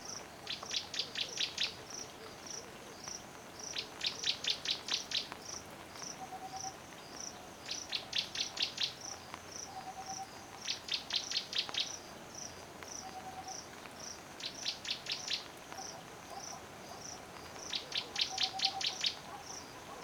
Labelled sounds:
Grey-backed Camaroptera (Camaroptera brevicaudata)
- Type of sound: song
- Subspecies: griseigula
- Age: adult
- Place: Mara Ngenche Camp, Mara, Narok County, Kenya
- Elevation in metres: 1500
- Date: 2019-12-01 16:18
- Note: Bird singing in riverine bush and woodland. Zebra can be heard towards the end of the recording. Recording extracted from camera video, but otherwise unedited